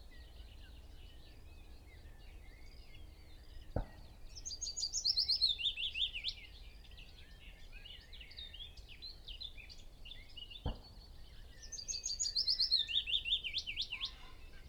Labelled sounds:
Willow Warbler (Phylloscopus trochilus)
- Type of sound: song